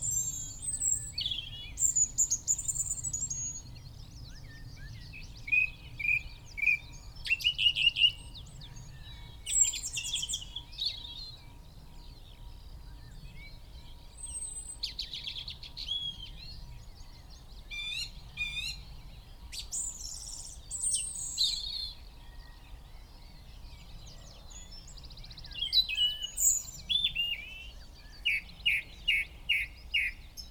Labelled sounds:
Song Thrush (Turdus philomelos)
- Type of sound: song